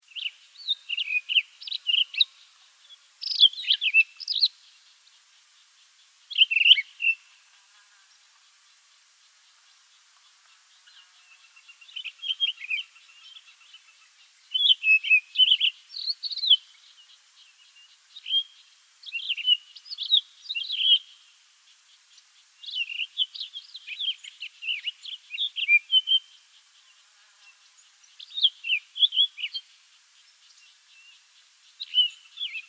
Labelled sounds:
Townsend's Solitaire (Myadestes townsendi)
- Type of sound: song
- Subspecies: townsendi
- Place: Silver Creek, Cave Creek Canyon, Cochise County, Arizona, United States
- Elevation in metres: 1500
- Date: 2022-10-12 08:09